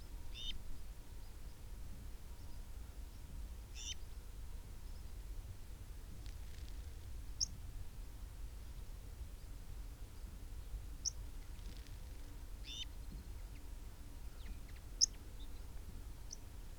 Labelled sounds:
Corn Bunting (Emberiza calandra)
- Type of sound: call